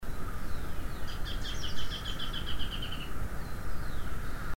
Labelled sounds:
Silvery-throated Spinetail (Synallaxis subpudica)
- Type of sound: song
- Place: Humedal de Cordoba, Bogota, Cundinamarca, Colombia
- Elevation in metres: 2600
- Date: 2007-08-10 10:15